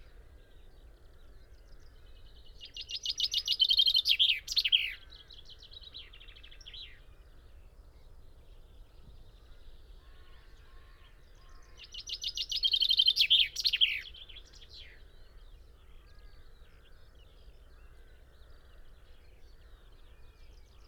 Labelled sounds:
Common Chaffinch (Fringilla coelebs)
- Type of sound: song